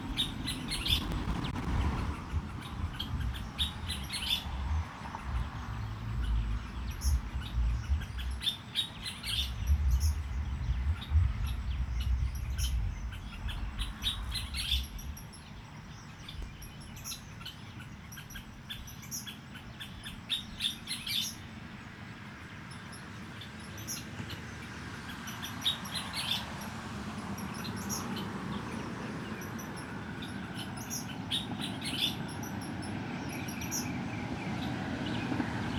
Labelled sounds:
Scissor-tailed Flycatcher (Tyrannus forficatus)
- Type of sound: song
- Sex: male
- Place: 10 (near Bossier City), Bossier Parish, Louisiana, United States
- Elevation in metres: 50
- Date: 2015-06-01 05:38
- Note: Fol XC323784 Continuation of dawn song/ same male